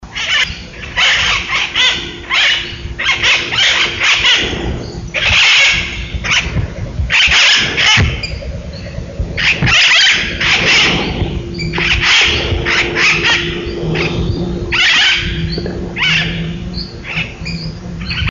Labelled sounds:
Red-masked Parakeet (Psittacara erythrogenys)
- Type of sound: flight call
- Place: Quebrada Negrahuasi, Laquipampa, Peru
- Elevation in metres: 600
- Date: 2007-12-19 07:00